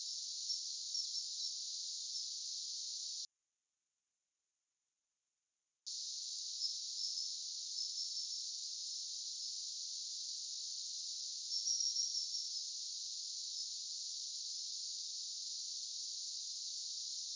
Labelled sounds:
Common Kingfisher (Alcedo atthis)
- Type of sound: call